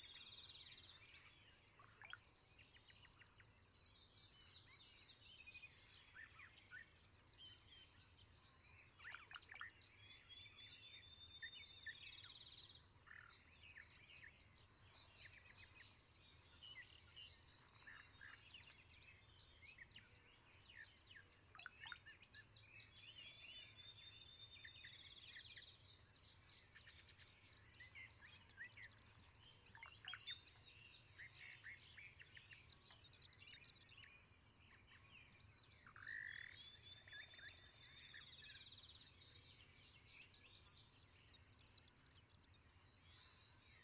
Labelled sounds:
Blackpoll Warbler (Setophaga striata)